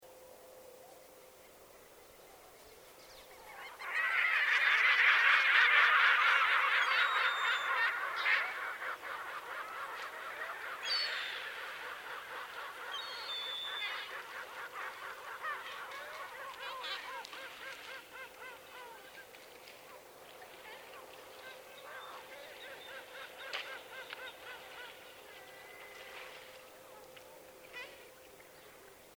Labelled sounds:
Kelp Gull (Larus dominicanus)
- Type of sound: flight call
- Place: APA da Lagoa de Itaipu, Niterói, RJ, Brazil
- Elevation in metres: 2
- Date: 2020-07-24 10:06